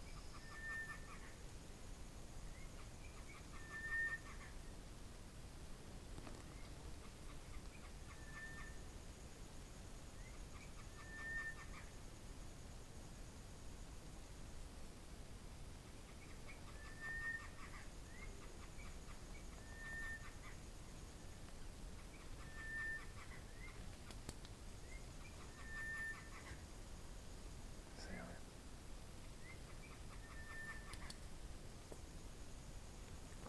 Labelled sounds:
Brown Illadopsis (Illadopsis fulvescens)